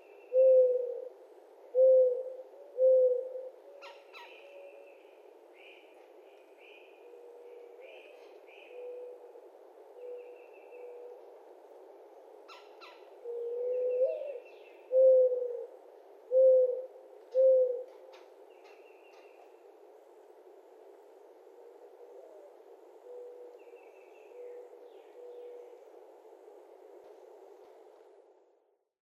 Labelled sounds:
Mourning Dove (Zenaida macroura)
- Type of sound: song